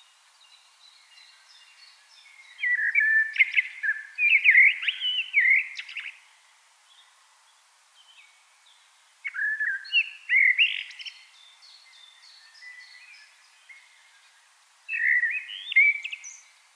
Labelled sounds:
Common Blackbird (Turdus merula)
- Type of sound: song